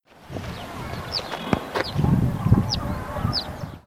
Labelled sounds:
Citrine Wagtail (Motacilla citreola)
- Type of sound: call
- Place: Shey marshes, Ladakh, India
- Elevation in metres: 3200
- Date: 2014-06-19 14:30